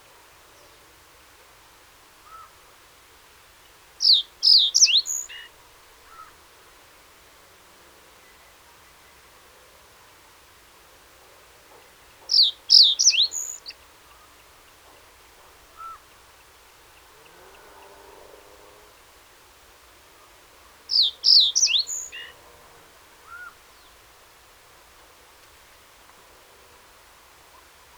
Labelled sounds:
Common Reed Bunting (Emberiza schoeniclus)
- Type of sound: song